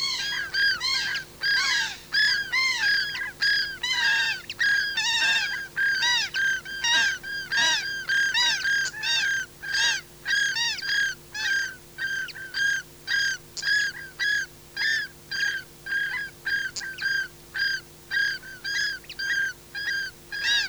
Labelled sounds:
Andean Gull (Chroicocephalus serranus)
- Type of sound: call